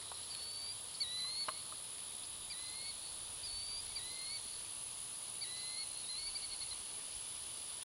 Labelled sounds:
Killdeer (Charadrius vociferus)
- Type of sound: call
- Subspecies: vociferus
- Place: Silver Bluff Audubon Sanctuary, Jackson, South Carolina, United States
- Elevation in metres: 40
- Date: 2012-08-21 11:14